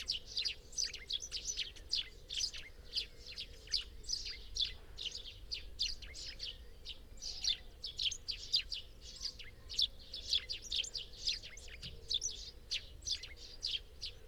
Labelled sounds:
Eurasian Tree Sparrow (Passer montanus)
- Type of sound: call